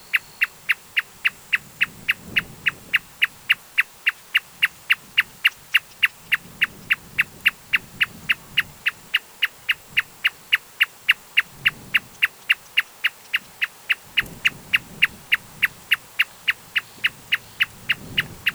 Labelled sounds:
Marsh Tapaculo (Scytalopus iraiensis)
- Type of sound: canto